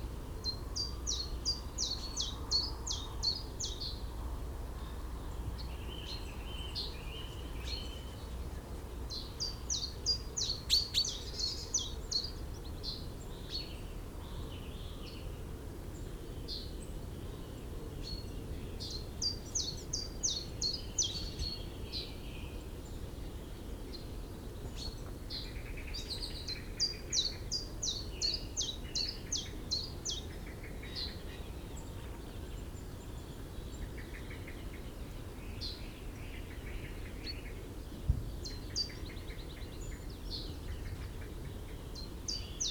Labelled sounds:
Common Chiffchaff (Phylloscopus collybita)
- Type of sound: song